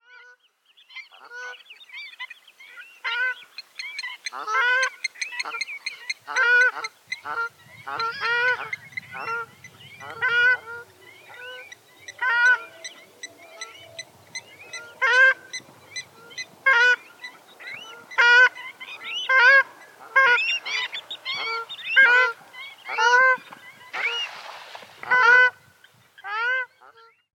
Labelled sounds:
South African Shelduck (Tadorna cana)
- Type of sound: flight call
- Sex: female, male
- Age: adult
- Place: City of Matlosana (near Klerksdorp), Southern DC, North West, South Africa
- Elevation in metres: 1400
- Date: 2021-09-26 15:30
- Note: Two birds in circling flight above a farm dam. Towards the end one can be heard landing in the water